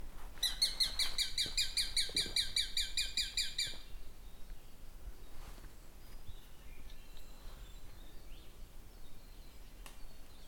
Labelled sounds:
Sharp-shinned Hawk (Accipiter striatus)
- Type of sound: call, drumming
- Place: Adirondack Mountains (near Wilmington), Essex County, New York, United States
- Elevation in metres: 300
- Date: 2021-06-30 08:00